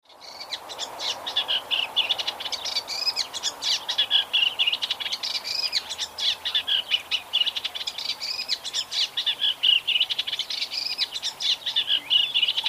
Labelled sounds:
Eastern Olivaceous Warbler (Iduna pallida)
- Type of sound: song
- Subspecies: elaeica
- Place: Efes Marsh, Izmir, Turkey
- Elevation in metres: 0
- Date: 2007-04-30 10:00